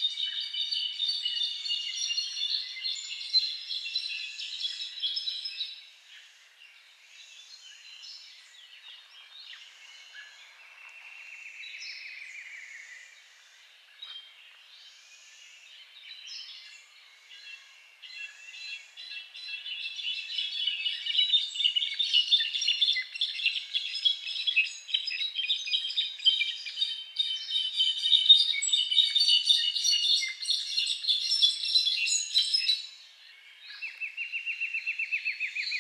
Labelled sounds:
Brown-backed Solitaire (Myadestes occidentalis)
- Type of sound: song